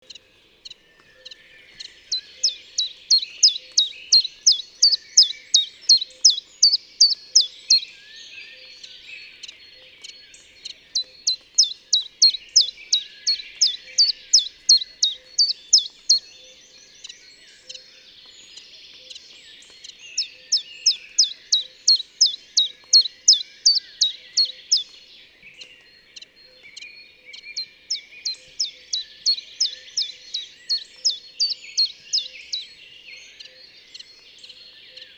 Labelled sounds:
Common Chiffchaff (Phylloscopus collybita)
- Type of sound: song
- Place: Faucogney-et-la-Mer, Haute-Saône, Franche-Comté, France
- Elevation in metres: 500
- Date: 2013-05-16 06:00